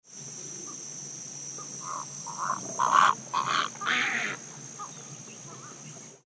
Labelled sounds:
Purple Heron (Ardea purpurea)
- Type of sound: call
- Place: Mabamba Bay, Busiro (near Entebbe), Wakiso, Central Region, Uganda
- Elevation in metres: 1100
- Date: 2015-02-22 08:35